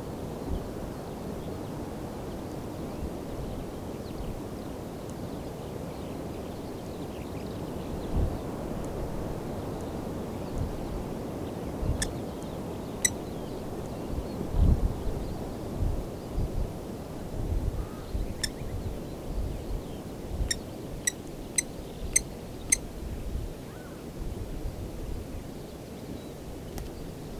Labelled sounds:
Common Kestrel (Falco tinnunculus)